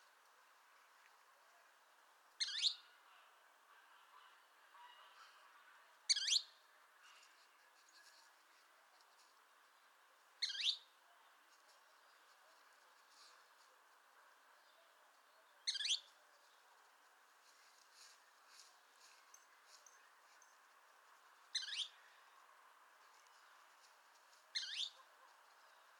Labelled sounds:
Thick-billed Kingbird (Tyrannus crassirostris)
- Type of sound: call